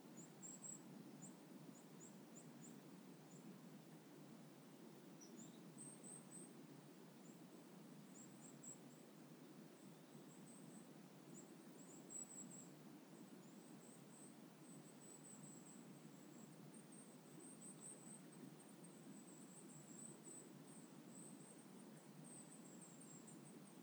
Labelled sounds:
Goldcrest (Regulus regulus)
- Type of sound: call